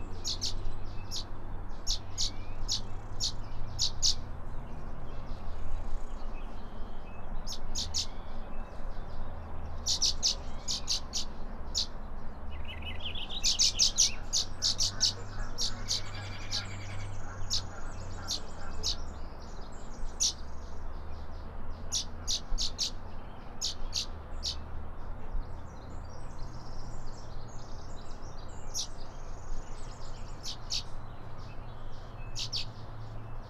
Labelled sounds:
Violet-green Swallow (Tachycineta thalassina)